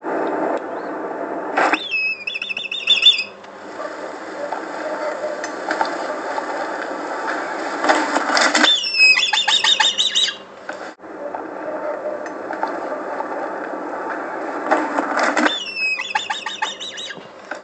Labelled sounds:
Black Kite (Milvus migrans)
- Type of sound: call
- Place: Mumbai, Mumbai Suburban, Maharashtra, India
- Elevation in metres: 10
- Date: 2016-03-23 10:30